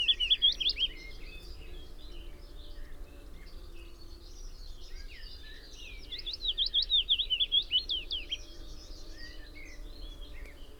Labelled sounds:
Willow Warbler (Phylloscopus trochilus)
- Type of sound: song
- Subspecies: trochilus
- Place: Ryedale District (near West Lutton), North Yorkshire, England, United Kingdom
- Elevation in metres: 90
- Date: 2018-05-12 06:50